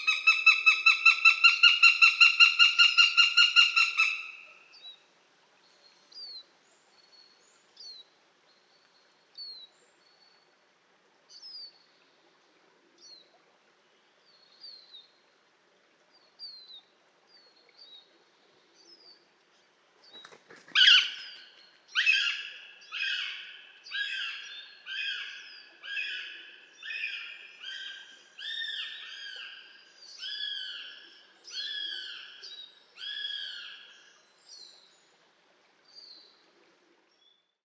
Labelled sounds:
Northern Goshawk (Accipiter gentilis)